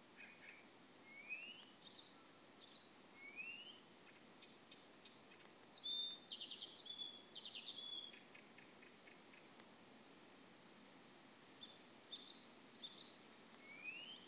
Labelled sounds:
Blyth's Reed Warbler (Acrocephalus dumetorum)
- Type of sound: song